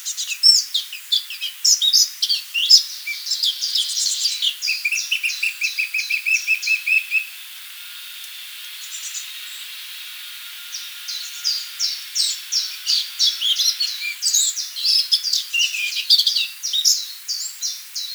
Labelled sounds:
Eurasian Blackcap (Sylvia atricapilla)